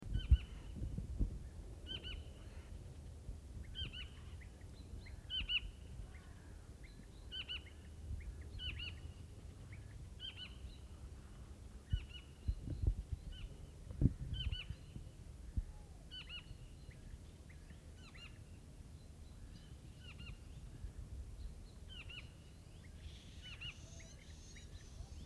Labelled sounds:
Eurasian Golden Oriole (Oriolus oriolus)
- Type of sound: call
- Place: Sierra de Béjar (near Navalmoral de Béjar), Salamanca, Castile and León, Spain
- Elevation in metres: 800
- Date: 2022-07-25 09:00